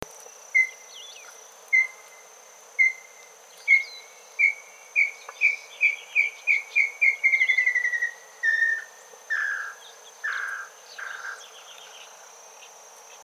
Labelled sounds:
Small-billed Tinamou (Crypturellus parvirostris)
- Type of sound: song
- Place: Montanha, Espírito Santo, Brazil
- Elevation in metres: 190
- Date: 2020-11-19 06:30
- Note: FCF 02932